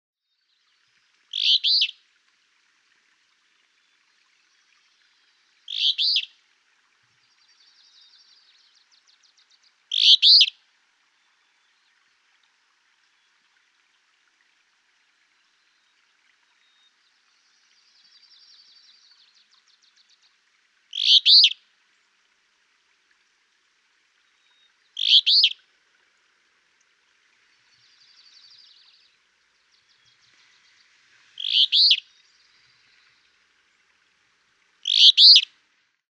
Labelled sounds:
Alder Flycatcher (Empidonax alnorum)
- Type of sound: song
- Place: Healy, Denali, Alaska, United States
- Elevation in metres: 420
- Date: 2016-06-08 06:30